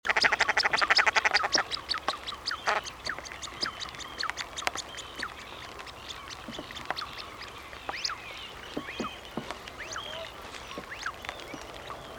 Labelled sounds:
Common Shelduck (Tadorna tadorna)
- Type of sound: call
- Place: Udale, Ros an Ear, Na Gàidhealtachd, Scotland, United Kingdom
- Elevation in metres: 0
- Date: 2020-06-02 13:53